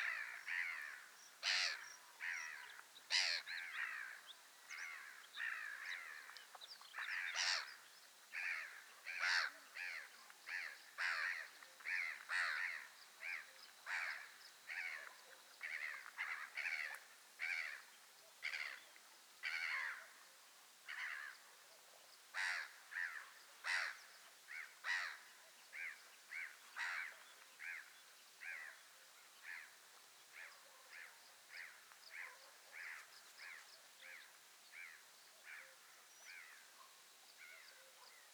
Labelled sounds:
Black-headed Gull (Chroicocephalus ridibundus)